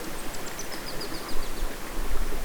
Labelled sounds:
White-sided Hillstar (Oreotrochilus leucopleurus)
- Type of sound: song
- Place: Reserva Provincial Divisadero Largo, Mendoza, Argentina
- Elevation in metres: 1020
- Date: 2024-04-01 08:33
- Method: in the hand
- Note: Quebrada del Divisadero